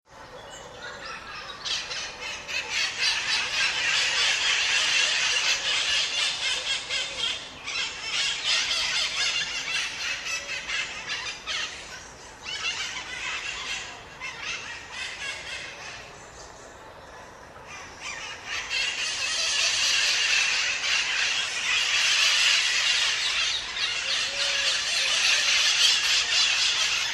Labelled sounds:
Red-masked Parakeet (Psittacara erythrogenys)
- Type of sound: alarm call, call
- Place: Jardí Botànic de la Universitat de València, Comunidad Valenciana, Spain
- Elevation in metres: 20
- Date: 2019-06-23 20:26